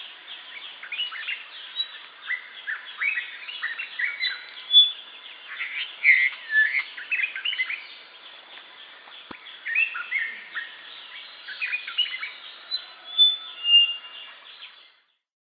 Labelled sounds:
Brown-throated Wattle-eye (Platysteira cyanea)
- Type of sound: song